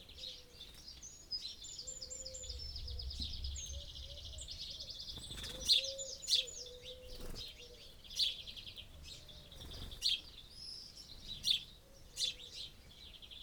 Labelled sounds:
House Sparrow (Passer domesticus)
- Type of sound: call